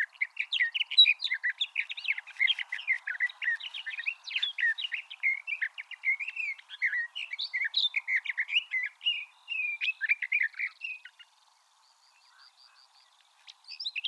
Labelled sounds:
Sage Thrasher (Oreoscoptes montanus)
- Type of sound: song